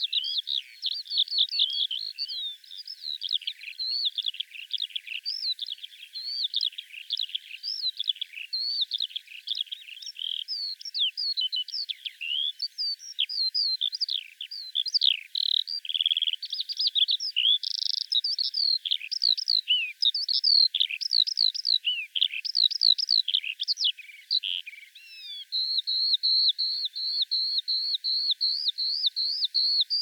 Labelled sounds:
Eurasian Skylark (Alauda arvensis)
- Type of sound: song